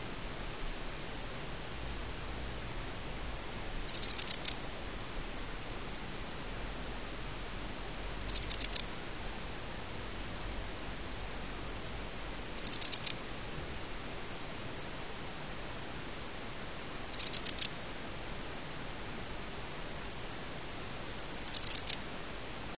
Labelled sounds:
Paros Bright Bush-cricket (Poecilimon paros)
- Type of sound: song